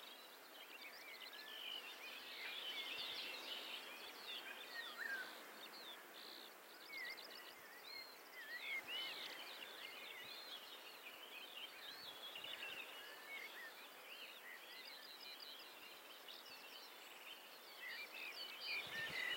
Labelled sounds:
Eurasian Skylark (Alauda arvensis)
- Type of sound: song